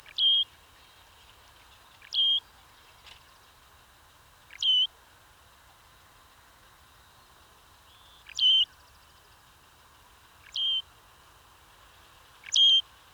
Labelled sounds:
Loggerhead Shrike (Lanius ludovicianus)
- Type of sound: song
- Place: Tláhuac (near Mexico City), Mexico City, Mexico
- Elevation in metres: 2200
- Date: 2022-01-19 08:30